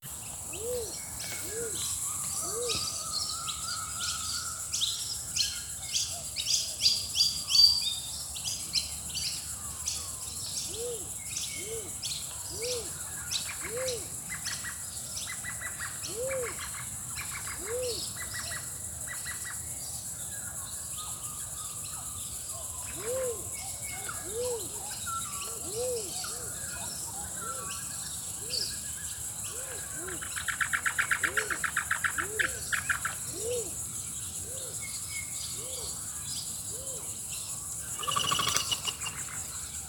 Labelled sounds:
Crested Pigeon (Ocyphaps lophotes)
- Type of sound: call
- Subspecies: lophotes
- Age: adult
- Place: Aspley, Brisbane City, Queensland, Australia
- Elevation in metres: 30
- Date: 2020-11-21 06:16
- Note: whoo calls, then wing-whistle at the end